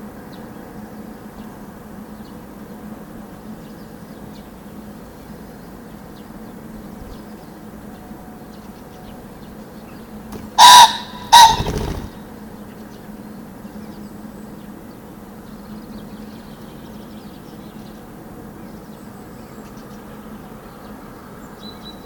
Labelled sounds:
Common Pheasant (Phasianus colchicus)
- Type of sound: song